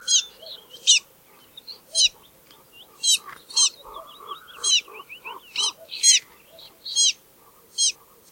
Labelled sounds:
Grey-headed Chickadee (Poecile cinctus)
- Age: juvenile
- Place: Kuusamo, Koillismaa, Northern Ostrobothnia, Finland
- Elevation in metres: 260
- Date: 2008-06-04 07:00